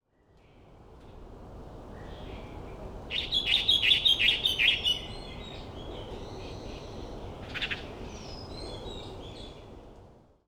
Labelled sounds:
Light-vented Bulbul (Pycnonotus sinensis)
- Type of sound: call
- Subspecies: sinensis
- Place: Tianlin Community, Shanghai, China
- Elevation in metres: 10
- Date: 2024-04-28 13:05